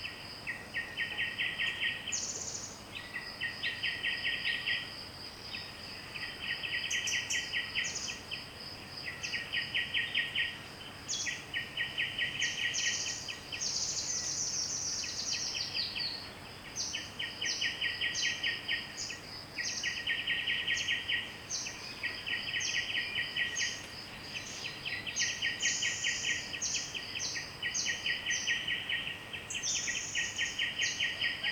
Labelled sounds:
Pin-striped Tit-Babbler (Mixornis gularis)
- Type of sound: song